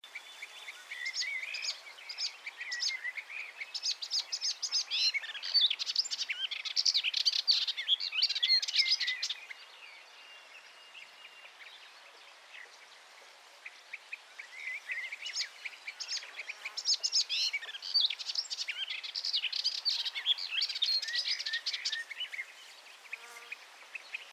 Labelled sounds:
Melodious Warbler (Hippolais polyglotta)
- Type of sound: song
- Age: adult
- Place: Arable land S of Povljana, Croatia
- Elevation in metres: 10
- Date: 2022-05-24 10:34